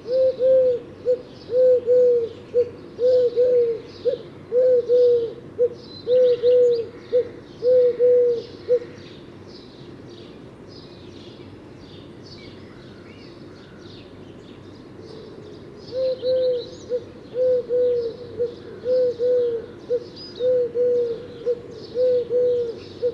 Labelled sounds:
Eurasian Collared Dove (Streptopelia decaocto)
- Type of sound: song